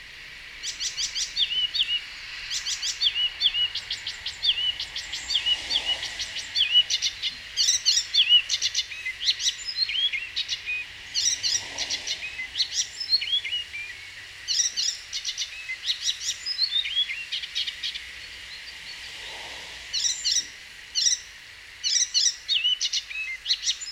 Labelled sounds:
Icterine Warbler (Hippolais icterina)
- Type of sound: song